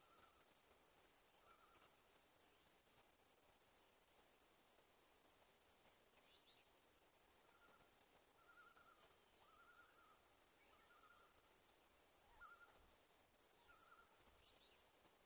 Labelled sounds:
Common Loon (Gavia immer)
- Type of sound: call